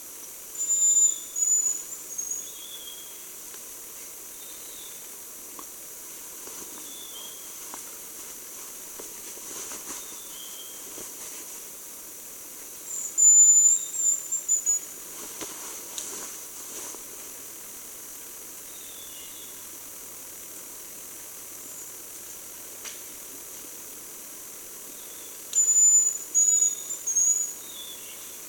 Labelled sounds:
Hazel Grouse (Tetrastes bonasia)